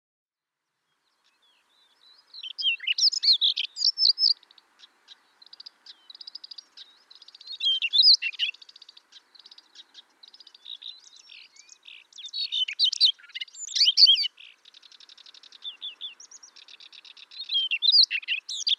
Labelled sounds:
Siberian Rubythroat (Calliope calliope)
- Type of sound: song
- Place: Kiritappu area, Hokkaido, Japan
- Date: 2015-06-03 5:00